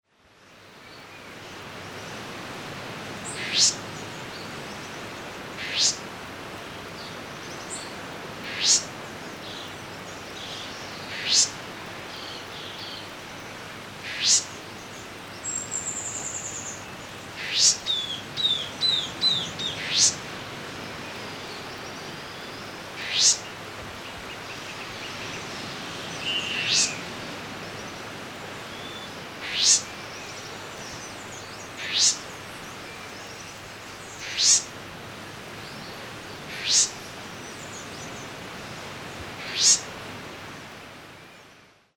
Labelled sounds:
House Wren (Troglodytes aedon)
- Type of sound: alarm call
- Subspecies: albicans
- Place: Esmeraldas: Atacames Beach, Ecuador
- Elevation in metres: 5
- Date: 2002-07-09